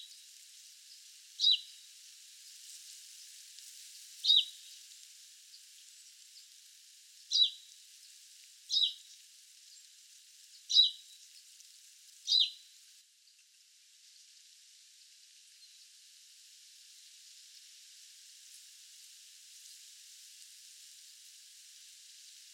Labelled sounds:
Painted Whitestart (Myioborus pictus)
- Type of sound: dawn calling